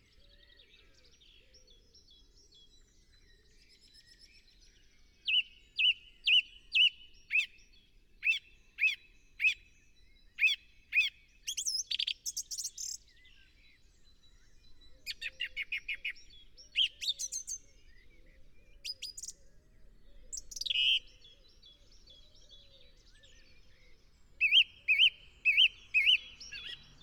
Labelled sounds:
Song Thrush (Turdus philomelos)
- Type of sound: song